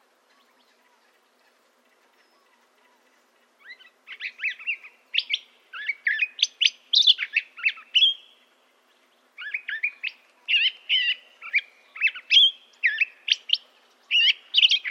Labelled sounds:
Curve-billed Thrasher (Toxostoma curvirostre)